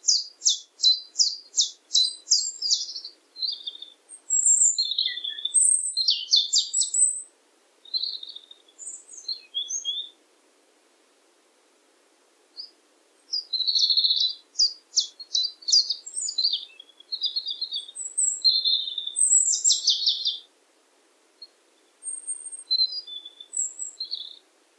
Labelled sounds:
European Robin (Erithacus rubecula)
- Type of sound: song